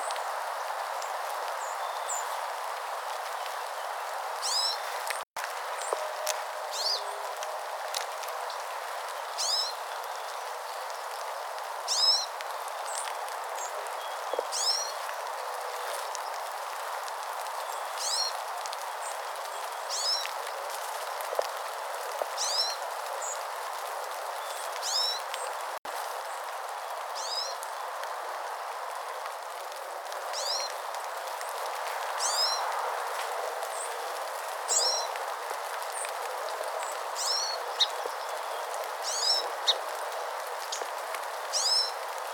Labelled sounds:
Pine Siskin (Spinus pinus)